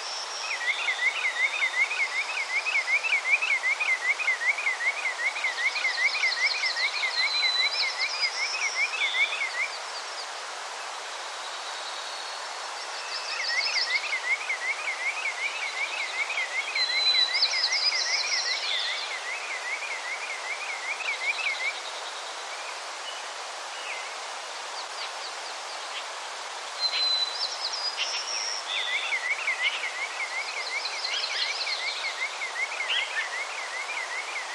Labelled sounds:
Greater Yellowlegs (Tringa melanoleuca)
- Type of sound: song